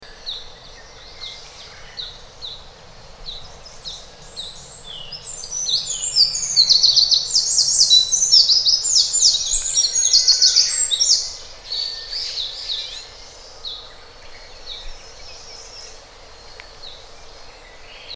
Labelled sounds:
Eurasian Wren (Troglodytes troglodytes)
- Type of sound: song
- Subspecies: mosukei
- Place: Miyake-jima, lakeside (3), Japan
- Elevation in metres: 60
- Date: 2013-06-18 12:24
- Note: Tall woodland understory